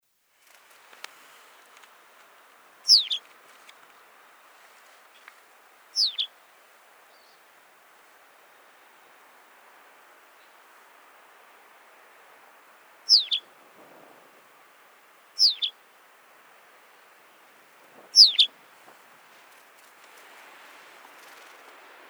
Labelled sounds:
New Zealand Pipit (Anthus novaeseelandiae)
- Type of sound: song
- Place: Tongariro National Park, Ruapehu District, Manawatu-Wanganui, New Zealand
- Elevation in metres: 1600
- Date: 2016-11-21 07:30
- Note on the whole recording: Song from a bird (same as in XC343597 ) responding to playback in alpine lava rock habitat near ski chairlifts. Sang from atop rocks, never from skylarking flight (perhaps this species doesn't perform such flights?). Only bird detected in area